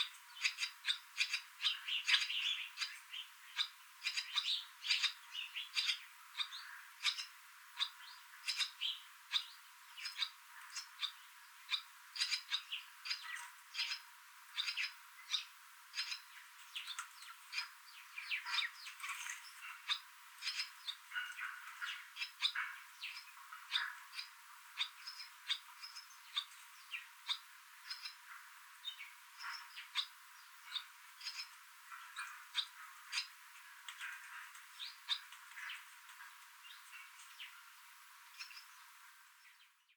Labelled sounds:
Barn Swallow (Hirundo rustica)
- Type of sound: Begging calls